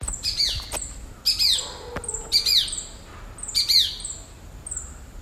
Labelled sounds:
Shikra (Accipiter badius)
- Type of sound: alarm call
- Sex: male
- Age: adult, nestling
- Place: badureliya western province, Sri Lanka
- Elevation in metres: 30
- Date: 2020-04-17 12:30